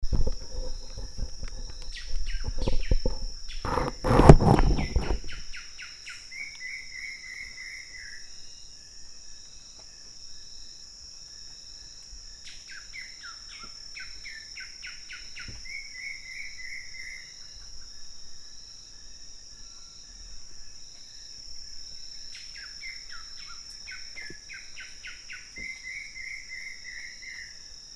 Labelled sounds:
Yellow-eyed Bristlebill (Bleda ugandae)
- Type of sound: song
- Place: Bayanga, Sangha-Mbare, Central African Republic
- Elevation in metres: 380
- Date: 2015-06-23 05:30
- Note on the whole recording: Rainforest at Sangha lodge, this species is common here and the birds we have have yellow eyes